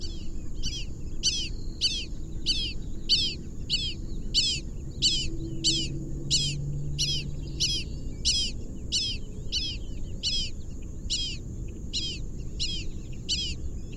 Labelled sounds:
Black-bellied Whistling Duck (Dendrocygna autumnalis)
- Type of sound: flight call
- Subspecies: fulgens
- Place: Minatitlan, refineria de SAnta Alejandrina, Veracruz, Mexico
- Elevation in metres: 40
- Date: 2015-07-30 07:30
- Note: wildtronics. An adult flying over